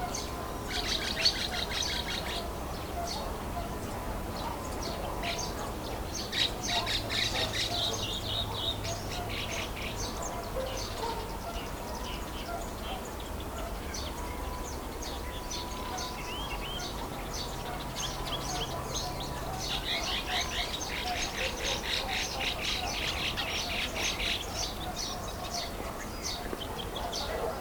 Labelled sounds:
Daurian Starling (Agropsar sturninus)